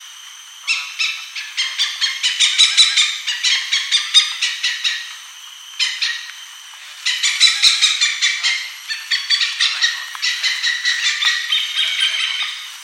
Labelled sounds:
Oriental Pied Hornbill (Anthracoceros albirostris)
- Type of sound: call, duet
- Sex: female, male
- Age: adult
- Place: Pulau Ubin, Singapore
- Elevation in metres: 0
- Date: 2022-09-09 16:30